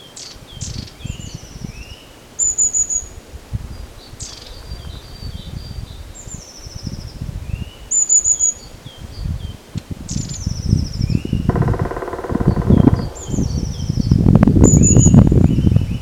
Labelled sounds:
Black Woodpecker (Dryocopus martius)